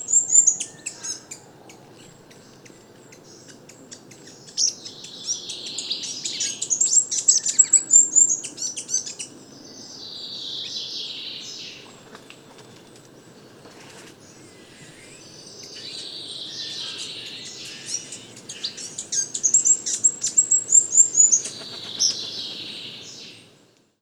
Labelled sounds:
New Zealand Fantail (Rhipidura fuliginosa)
- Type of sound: song